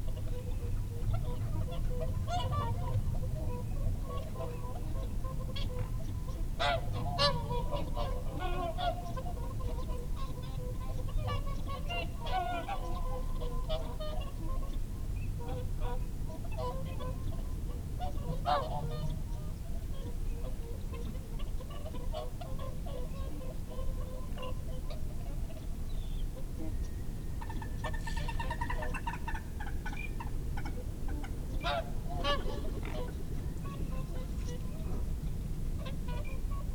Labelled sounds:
Whooper Swan (Cygnus cygnus)